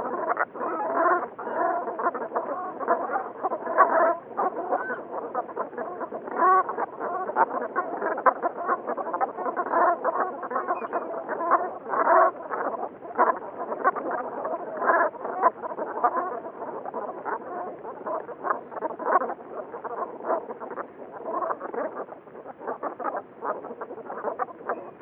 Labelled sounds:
Brant Goose (Branta bernicla)